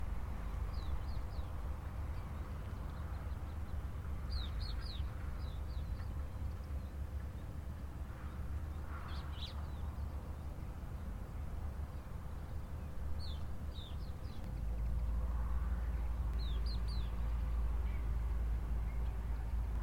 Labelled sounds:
Crested Lark (Galerida cristata)
- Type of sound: song
- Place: Alt Camp (near El Pla de Santa Maria), Tarragona, Catalunya, Spain
- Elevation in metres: 320
- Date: 2020-09-04 08:30
- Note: shortened intervals; different specimens